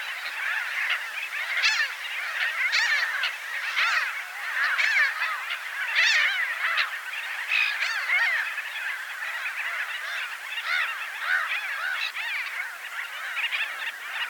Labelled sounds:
Gull-billed Tern (Gelochelidon nilotica)
- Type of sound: flight call